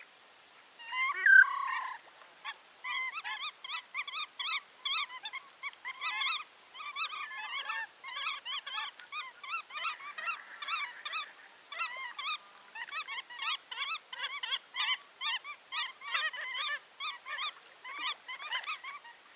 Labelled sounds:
Hooded Grebe (Podiceps gallardoi)